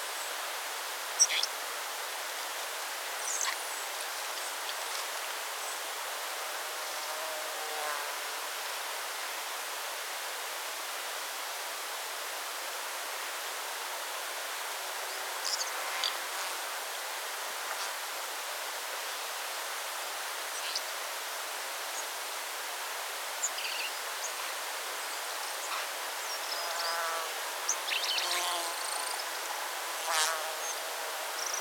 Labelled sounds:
White-throated Redstart (Phoenicurus schisticeps)
- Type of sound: subsong